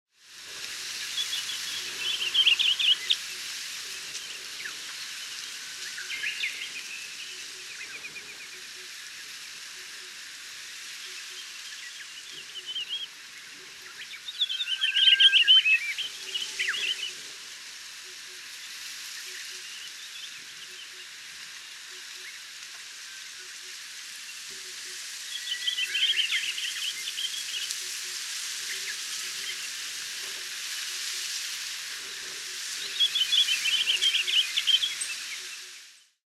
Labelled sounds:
Pine Grosbeak (Pinicola enucleator)
- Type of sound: song
- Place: Rausu pass, Hokkaido, Japan
- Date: 2015-06-04 7:30